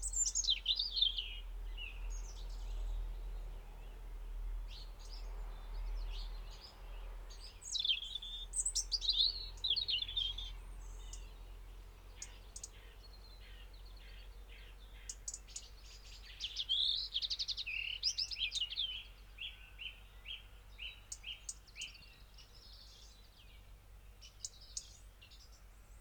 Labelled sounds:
European Robin (Erithacus rubecula)
- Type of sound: song